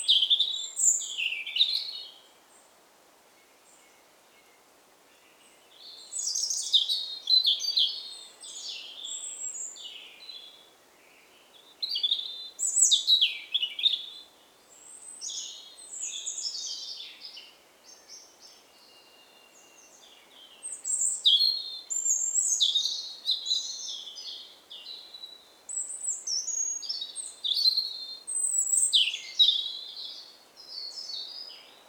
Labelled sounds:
European Robin (Erithacus rubecula)